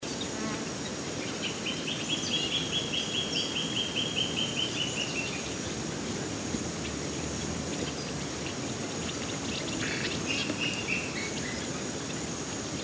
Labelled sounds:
Olivaceous Woodcreeper (Sittasomus griseicapillus)
- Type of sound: duet?
- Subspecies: griseicapillus
- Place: Jujuy: 1 km N PN Calilegua: Bananal, Argentina
- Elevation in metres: 600
- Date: 2000-02-20 17:10
- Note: Tape ref. (A 156)